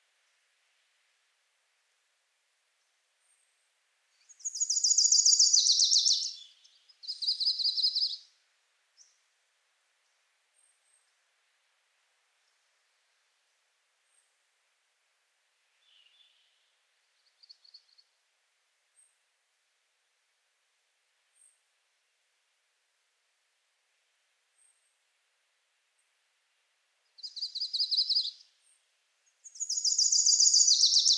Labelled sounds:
Nashville Warbler (Leiothlypis ruficapilla)
- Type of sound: song